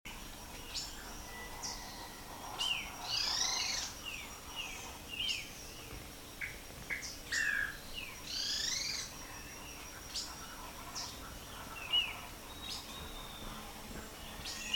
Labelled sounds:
Black-tailed Myiobius (Myiobius atricaudus)
- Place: Vereda Los Bohíos, Hacienda Tintiná, Cuenca río Tapias, Guadual y borde de cañada, Colombia
- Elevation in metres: 830
- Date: 2002-03-04